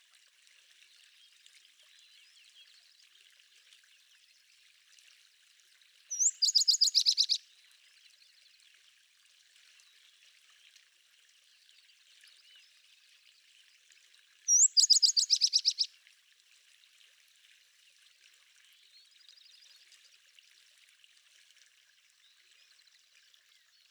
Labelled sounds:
Oaxaca Sparrow (Aimophila notosticta)
- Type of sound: song